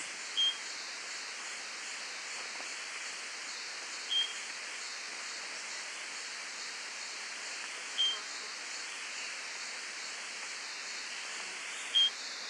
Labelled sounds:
Fiery-capped Manakin (Machaeropterus pyrocephalus)
- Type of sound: song